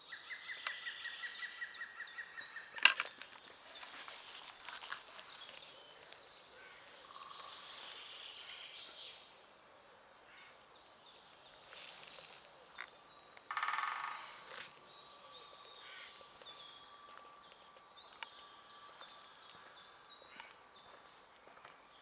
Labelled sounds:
Eurasian Jay (Garrulus glandarius)